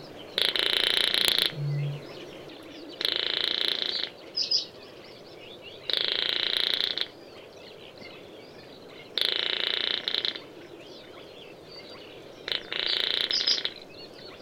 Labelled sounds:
Baillon's Crake (Zapornia pusilla)
- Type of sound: song